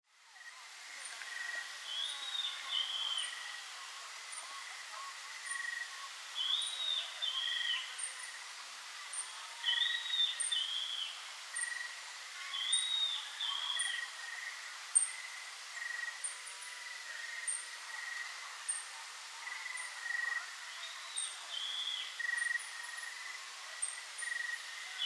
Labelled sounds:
Montane Nightjar (Caprimulgus poliocephalus)
- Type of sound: song
- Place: Rubanda, Kabale, Western Region, Uganda
- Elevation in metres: 2400
- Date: 2015-02-25 19:03
- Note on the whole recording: See XC234864. Habitat: garden, fields, primary montane forest